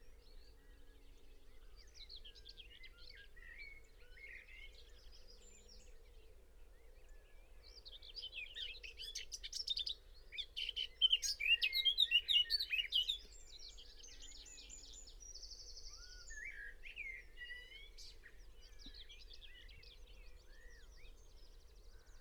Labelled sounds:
Eurasian Blackcap (Sylvia atricapilla)
- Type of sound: song